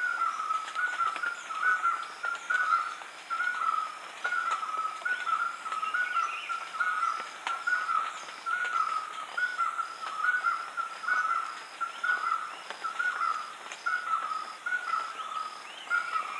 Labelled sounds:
Chestnut-headed Crake (Rufirallus castaneiceps)
- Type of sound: duet